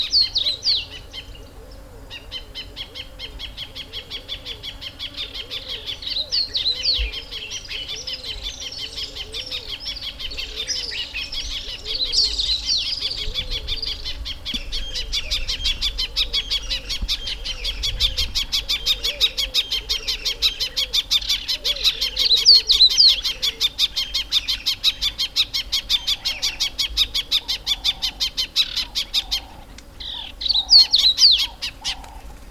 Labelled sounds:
Scarlet-chested Sunbird (Chalcomitra senegalensis)
- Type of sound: alarm call
- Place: KIA Lodge, Kilimanjaro, Tanzania
- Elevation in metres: 900
- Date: 2017-02-05 06:30